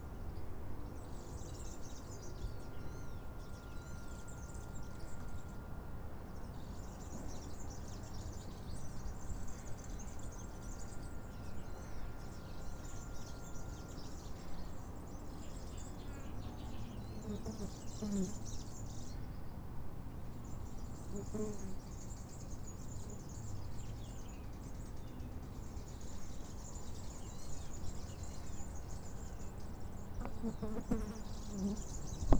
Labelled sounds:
European Serin (Serinus serinus)